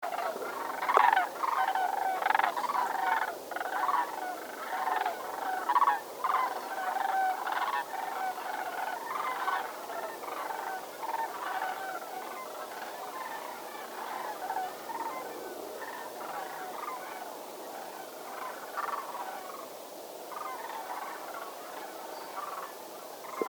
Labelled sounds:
Sandhill Crane (Antigone canadensis)
- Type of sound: call
- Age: adult
- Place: NW Oak Island Rd, Sauvie Island, Multnomah County, Oregon, United States
- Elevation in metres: 10
- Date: 2019-11-06 11:44